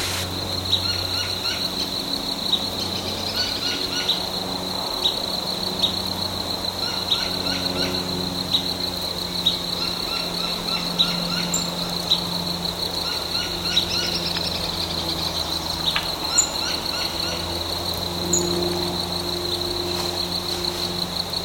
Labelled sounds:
Hammond's Flycatcher (Empidonax hammondii)
- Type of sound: call
- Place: Hassayampa River Preserve, Maricopa County, Arizona, United States
- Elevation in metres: 600
- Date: 2018-04-04 18:30